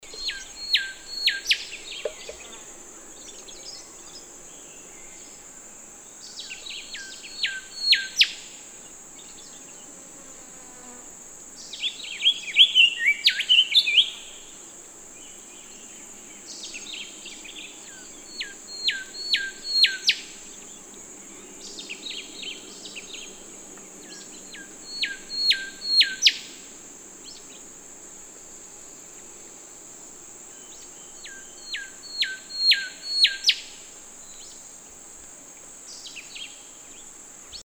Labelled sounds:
White-bellied Whistler (Pachycephala leucogastra)
- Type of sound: song
- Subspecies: leucogastra
- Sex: male
- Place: below Varirata National Park, National Capital District, Papua New Guinea
- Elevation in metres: 750
- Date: 2015-07-20 09:40